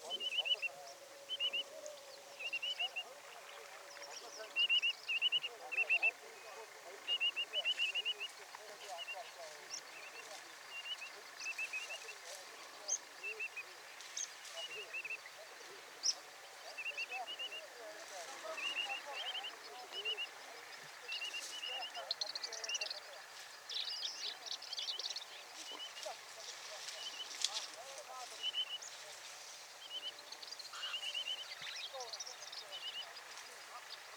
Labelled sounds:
Terek Sandpiper (Xenus cinereus)
- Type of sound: flight call